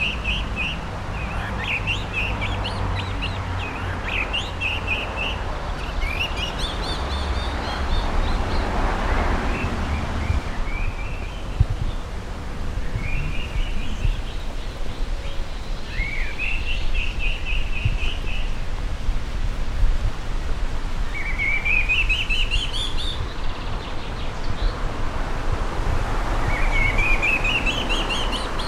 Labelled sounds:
Common Blackbird (Turdus merula)
- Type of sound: song